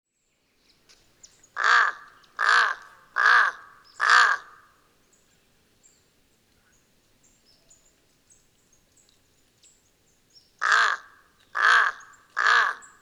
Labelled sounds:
Large-billed Crow (Corvus macrorhynchos)